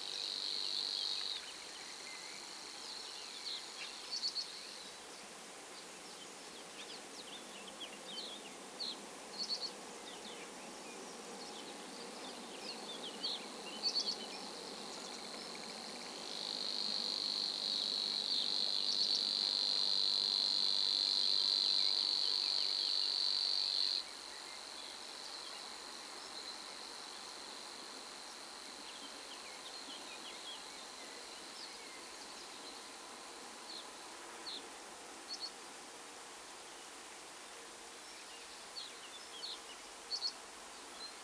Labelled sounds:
Savi's Warbler (Locustella luscinioides)